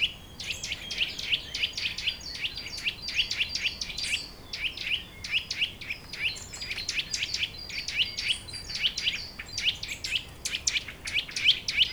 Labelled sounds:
Eurasian Nuthatch (Sitta europaea)
- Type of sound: alarm call